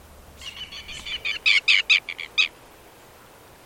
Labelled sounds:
Andean Lapwing (Vanellus resplendens)
- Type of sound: alarm call
- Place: San Pablo Province, Cajamarca, Peru
- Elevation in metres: 2600
- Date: 2014-05-17 11:00